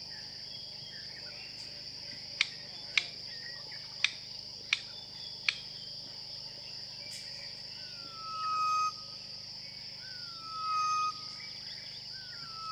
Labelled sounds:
Grey-headed Bushshrike (Malaconotus blanchoti)